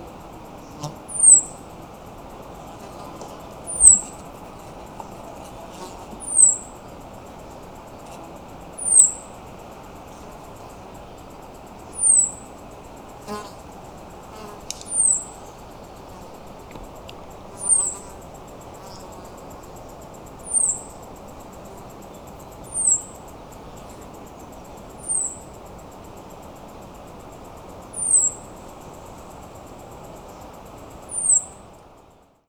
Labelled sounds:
Cirl Bunting (Emberiza cirlus)
- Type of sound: alarm call